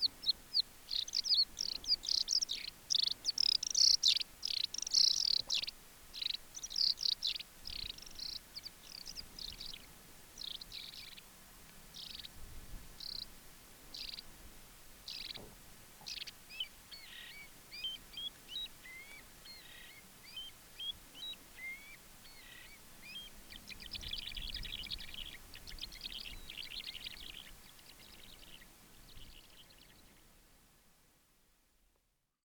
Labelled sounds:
Mediterranean Short-toed Lark (Alaudala rufescens)